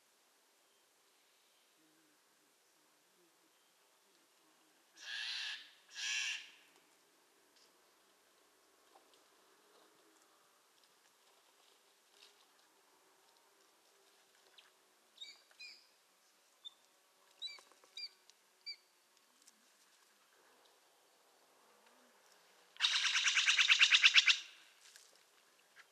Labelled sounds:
Sharp-shinned Hawk (Accipiter striatus)
- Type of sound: call